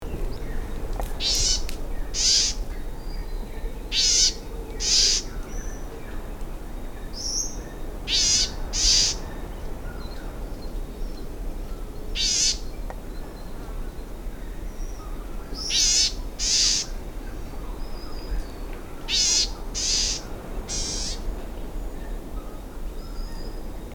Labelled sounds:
White-lored Gnatcatcher (Polioptila albiloris)
- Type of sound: call
- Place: Guanacaste, Costa Rica
- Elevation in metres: 10
- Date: 2014-07-28 07:00